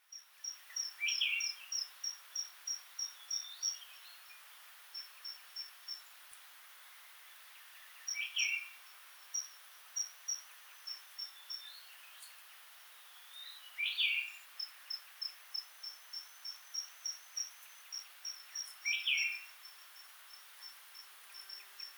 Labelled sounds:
Black-crested Bulbul (Rubigula flaviventris)
- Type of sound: call
- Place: Tad Fane, Paksong KM38, Champasak, Laos
- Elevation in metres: 950
- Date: 2021-03-20 07:00
- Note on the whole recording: Possibly ssp., johnsoni in this location, but birds looked like regular Black-crested